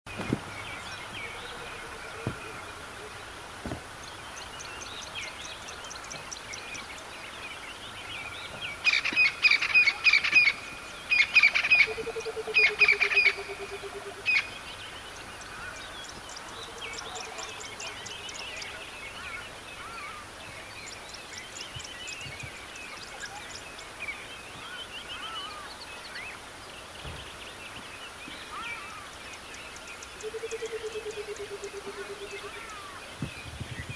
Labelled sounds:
Crested Francolin (Ortygornis sephaena)
- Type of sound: song
- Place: Bushbuckridge, Ehlanzeni, Mpumalanga, South Africa
- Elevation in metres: 400
- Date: 2017-10-19 05:30